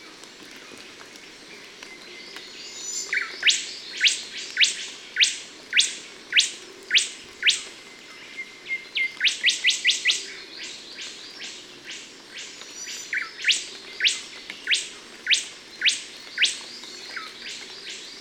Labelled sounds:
Regent Whistler (Pachycephala schlegelii)
- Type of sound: song